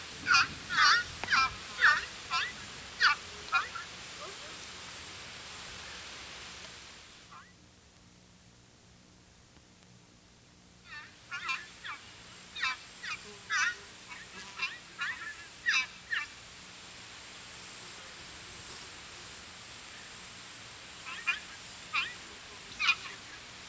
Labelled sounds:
Horned Screamer (Anhima cornuta)
- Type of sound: calls